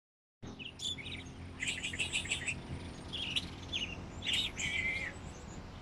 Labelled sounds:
Red-winged Blackbird (Agelaius phoeniceus)
- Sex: male
- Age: adult
- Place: Cuautitlán, Cuautitlán Municipality, Estado de México, Mexico
- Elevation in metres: 2200
- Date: 2020-05-28 09:00
- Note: I saw an adult male at a tree top in a park. He was alone and when he looked at me he started to call